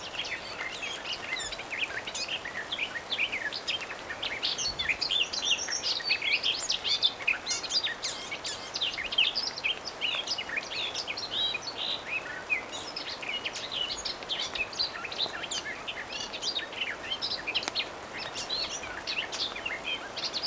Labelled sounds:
Garden Warbler (Sylvia borin)
- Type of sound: song